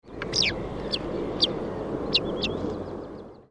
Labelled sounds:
Tawny Pipit (Anthus campestris)
- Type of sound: flight call
- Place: Viernheimer Heide, Germany
- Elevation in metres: 97
- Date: 2011-04-21 14:30